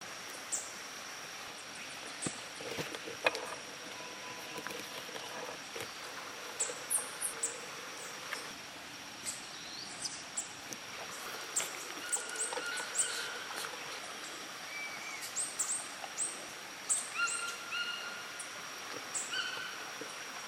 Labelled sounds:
Purple Honeycreeper (Cyanerpes caeruleus)
- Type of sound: call, duet
- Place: Sítio Araras, Cláudia, Mato Grosso, Brazil
- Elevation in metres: 340
- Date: 2023-02-20 11:20